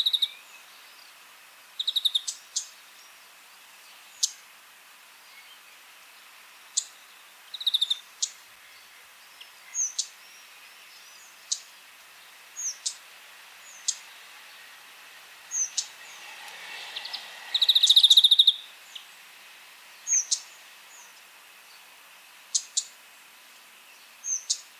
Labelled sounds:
Mediterranean Flycatcher (Muscicapa tyrrhenica)
- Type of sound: call